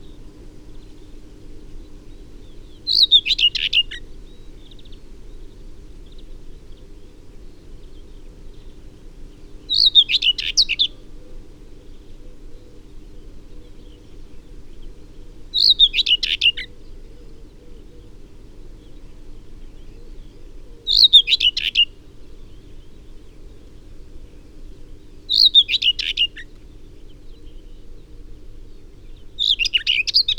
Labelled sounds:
Common Whitethroat (Curruca communis)
- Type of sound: song
- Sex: male
- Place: Ryedale District (near Helperthorpe), North Yorkshire, England, United Kingdom
- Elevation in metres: 80
- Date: 2009-07-14 05:01